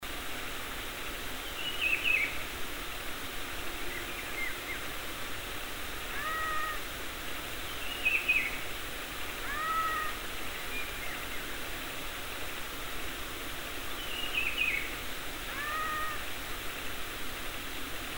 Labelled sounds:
Black-billed Peppershrike (Cyclarhis nigrirostris)
- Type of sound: Song
- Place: Finca Rogitama, Vereda Penas Blancas, Arcabuco, Boyaca, Colombia
- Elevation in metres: 2540
- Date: 2002-07-24 11:38